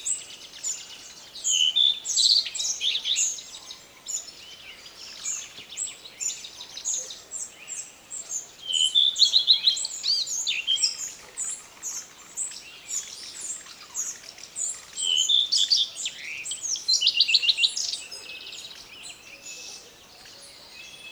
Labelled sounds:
Common Redstart (Phoenicurus phoenicurus)
- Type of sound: song